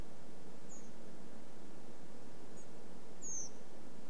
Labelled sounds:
Redwing (Turdus iliacus)
- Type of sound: nocturnal flight call
- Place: Beaumont-lès-Valence, Drôme, Auvergne-Rhône-Alpes, France
- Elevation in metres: 150
- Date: 2020-03-17 23:57